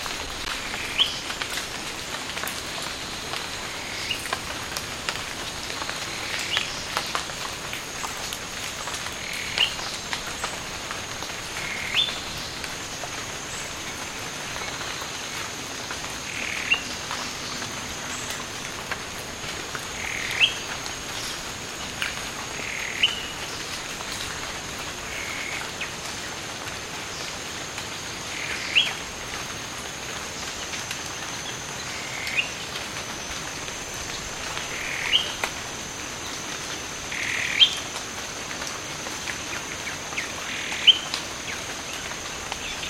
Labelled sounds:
Dark-necked Tailorbird (Orthotomus atrogularis)
- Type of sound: call
- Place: Central Catchment Nature Reserve, Singapore
- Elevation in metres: 60
- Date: 2013-08-12 09:00